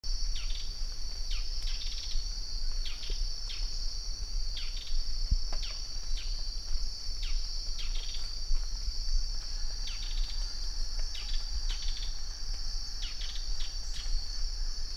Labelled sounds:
Coraya Wren (Pheugopedius coraya)
- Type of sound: call
- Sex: male
- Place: Manaus, Amazonas, Brazil
- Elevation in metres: 120
- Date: 2011-01-23 11:00